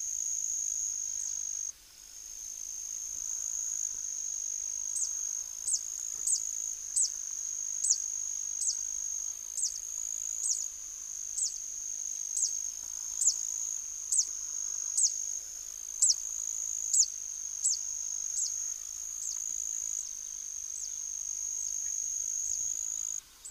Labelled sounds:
Zitting Cisticola (Cisticola juncidis)